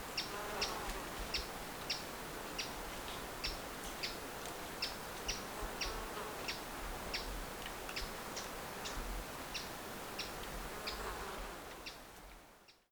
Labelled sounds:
Eurasian Wren (Troglodytes troglodytes)